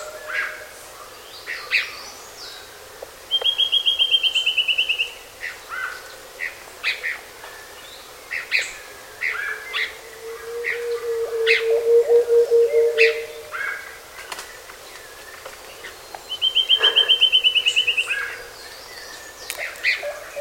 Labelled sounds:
Rufous-backed Antvireo (Dysithamnus xanthopterus)